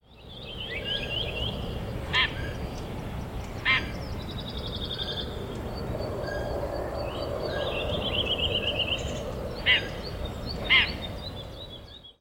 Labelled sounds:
Red-backed Shrike (Lanius collurio)
- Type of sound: call
- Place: Berlin, Berlin, Germany
- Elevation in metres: 70
- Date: 2012-05-11 00:00